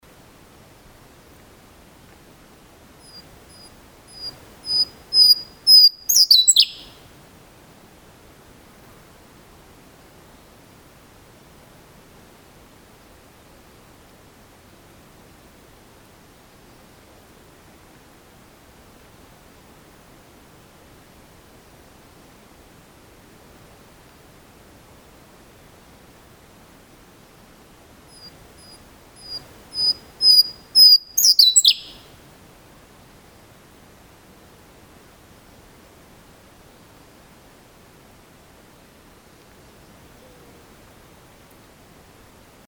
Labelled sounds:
Indian Blue Robin (Larvivora brunnea)
- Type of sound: song
- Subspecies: brunnea
- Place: India Great Himalayan NP, Himachal Pradesh, India
- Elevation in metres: 3050
- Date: 2012-06-04 14:00